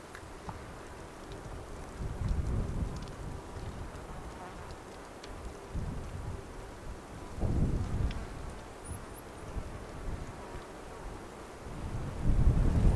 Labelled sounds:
New Zealand Rockwren (Xenicus gilviventris)
- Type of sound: begging call, call
- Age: adult, juvenile
- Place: Fiordland National Park, Southland District, Southland, New Zealand
- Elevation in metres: 1100
- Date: 2019-12-28 11:00
- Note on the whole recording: adult seemed to be feeding fledgling perched in a low Hebe bush